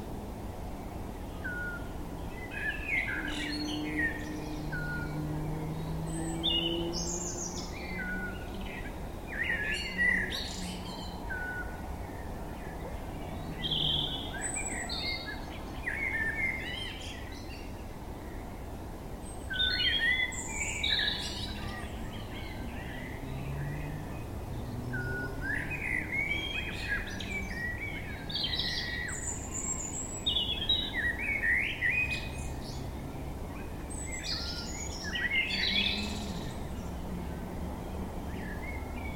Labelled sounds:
Eurasian Scops Owl (Otus scops)
- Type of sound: song